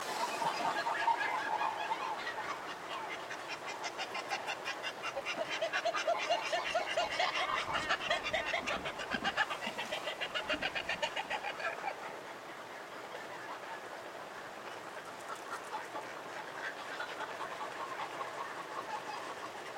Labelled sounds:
Antarctic Petrel (Thalassoica antarctica)
- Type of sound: call
- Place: Svarthamaren, Queen Maud Land, Antarctica
- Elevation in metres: 1600
- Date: 2008-12-01 12:00
- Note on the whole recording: Same recording as XC28032 but now extended to whole recording and filtered High Pass